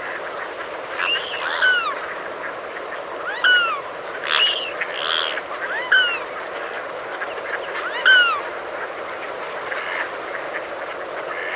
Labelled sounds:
Mute Swan (Cygnus olor)
- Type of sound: song